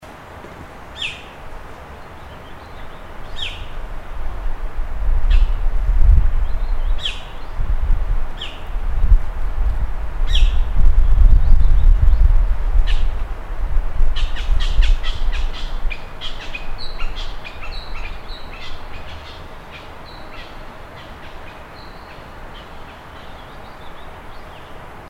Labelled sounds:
Colombian Mountain Grackle (Macroagelaius subalaris)
- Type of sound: song
- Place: Soata (Reserva de Aves para Amazilia castaneiventris y Macroagelaius), Colombia
- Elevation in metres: 2450
- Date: 2012-07-03 06:09